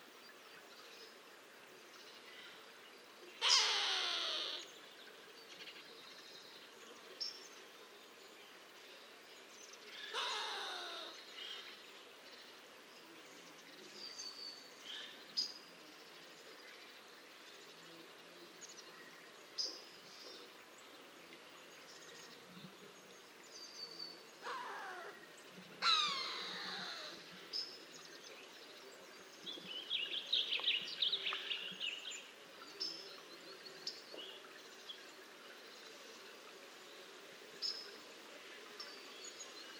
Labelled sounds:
Cooper's Hawk (Accipiter cooperii)
- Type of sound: call